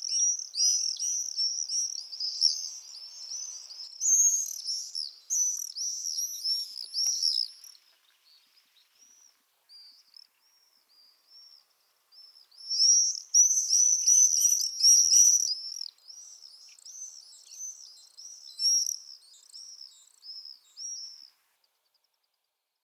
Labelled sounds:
Common Swift (Apus apus)
- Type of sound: flight call